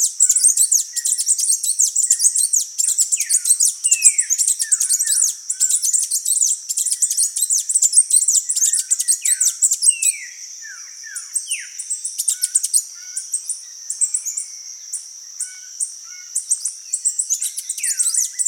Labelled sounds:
Pearly-breasted Conebill (Conirostrum margaritae)
- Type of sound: song